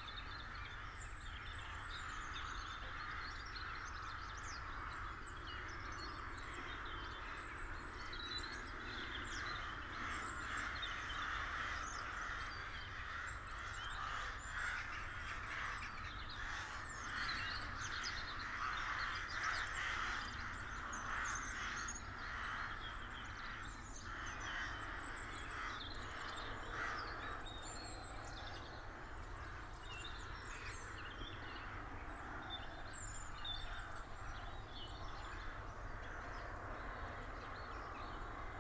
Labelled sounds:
Rook (Corvus frugilegus)